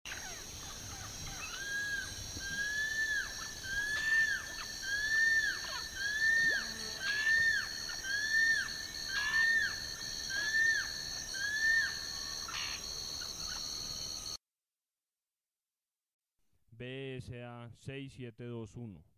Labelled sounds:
Long-billed Woodcreeper (Nasica longirostris)
- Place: PNN Chiribiquete, cunaré- Amú, Colombia
- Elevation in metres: 350
- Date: 2001-01-02